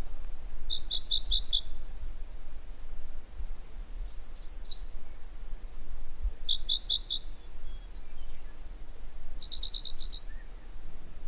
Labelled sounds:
Rock Wren (Salpinctes obsoletus)
- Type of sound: song